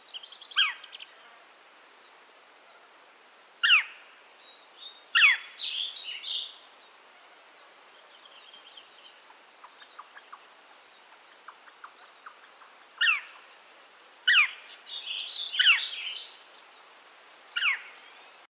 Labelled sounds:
Northern Flicker (Colaptes auratus)
- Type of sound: call